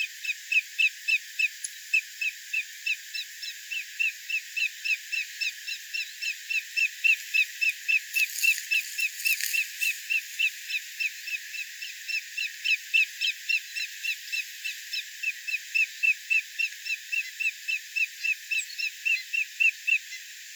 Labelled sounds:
Greater Yellowlegs (Tringa melanoleuca)
- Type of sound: call